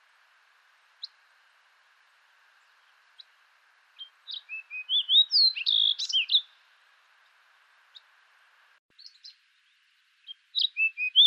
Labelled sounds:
Slate-colored Fox Sparrow (Passerella schistacea)